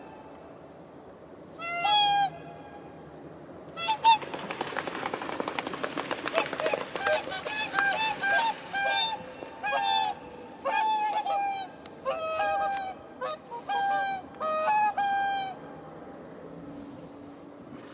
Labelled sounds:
Whooper Swan (Cygnus cygnus)